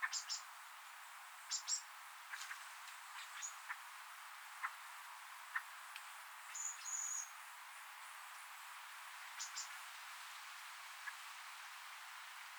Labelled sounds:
Fieldfare (Turdus pilaris)
- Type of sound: call